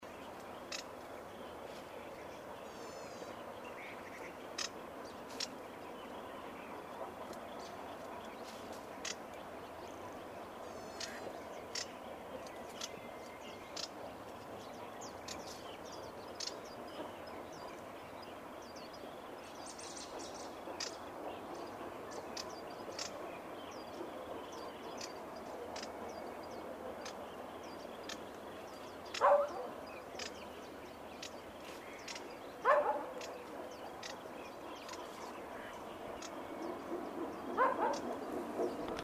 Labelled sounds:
Manchurian Bush Warbler (Horornis canturians)
- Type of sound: call
- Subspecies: borealis
- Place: Jiji Township, Nantou County, Taiwan Province, Taiwan
- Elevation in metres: 260
- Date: 2017-02-19 07:00
- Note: One of the two individuals foraging by the stream (the other individual's call is XC357692)